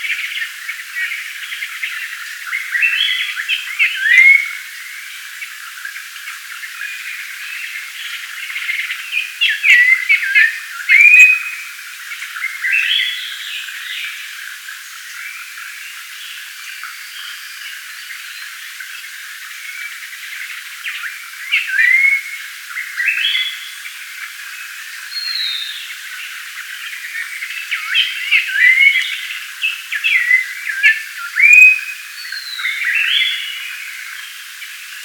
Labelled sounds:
Tanzanian Illadopsis (Illadopsis distans)
- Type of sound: song